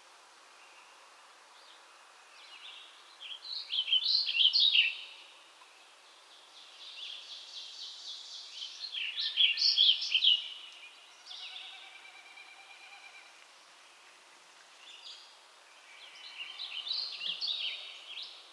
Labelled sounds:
Warbling Vireo (Vireo gilvus)
- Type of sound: song